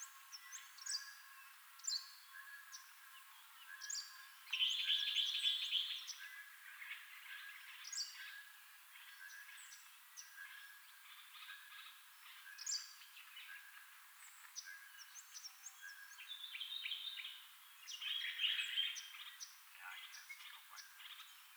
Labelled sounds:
White-tailed Blue Flycatcher (Elminia albicauda)
- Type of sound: call
- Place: Mwinilunga, Northwestern Province, Zambia
- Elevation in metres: 1500
- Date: 2019-10-02 06:00